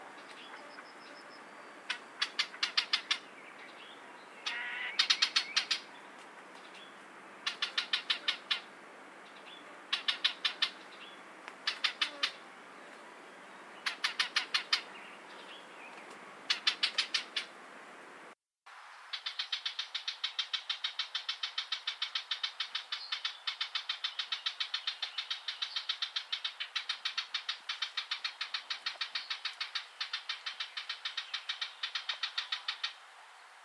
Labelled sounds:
Barred Warbler (Curruca nisoria)
- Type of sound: alarm call
- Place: Gmina Opinogóra Górna, Ciechanów County, Masovian Voivodeship, Poland
- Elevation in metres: 120
- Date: 2013-06-29 13:00